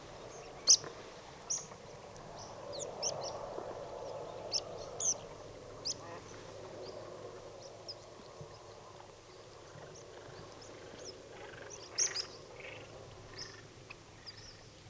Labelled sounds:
Tree Pipit (Anthus trivialis)
- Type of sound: flight call
- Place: Zereg, Khovd, Mongolia
- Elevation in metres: 1100
- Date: 2022-09-04 08:30